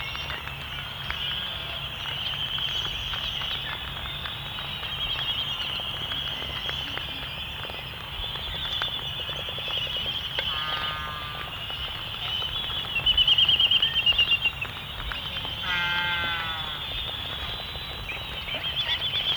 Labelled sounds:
Laysan Albatross (Phoebastria immutabilis)